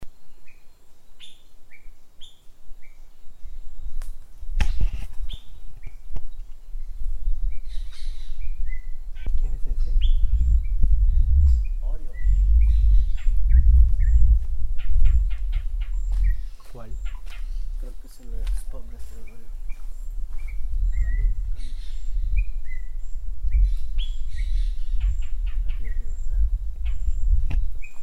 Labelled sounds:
Spot-breasted Oriole (Icterus pectoralis)
- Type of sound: call, song
- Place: The Lodge at Pico Bonito, El Pino, Atlantida, Honduras
- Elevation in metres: 120
- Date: 2014-10-15 07:00